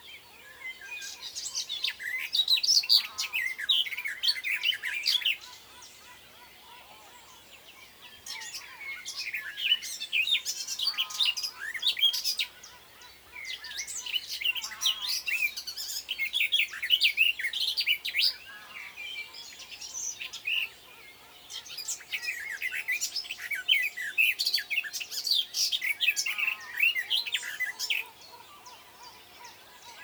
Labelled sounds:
Garden Warbler (Sylvia borin)
- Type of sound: song
- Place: Suedsee, Laupheim, Biberach, Tübingen, Baden-Württemberg, Germany
- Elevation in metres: 500
- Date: 2023-06-08 05:00